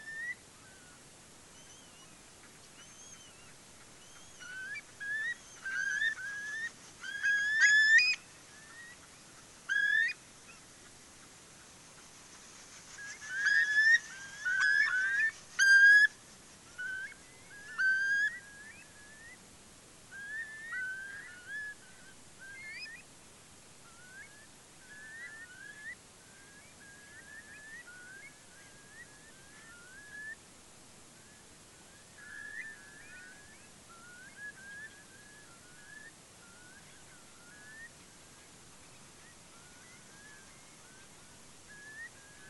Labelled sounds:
Eurasian Curlew (Numenius arquata)
- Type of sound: nocturnal flight call